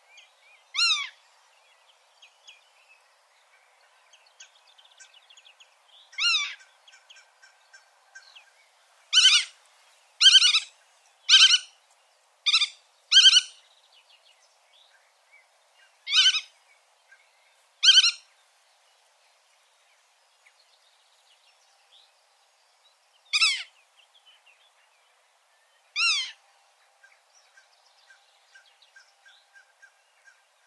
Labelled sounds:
Black-tailed Godwit (Limosa limosa)